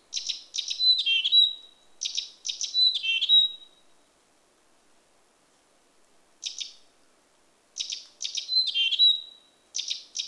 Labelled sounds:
Blyth's Reed Warbler (Acrocephalus dumetorum)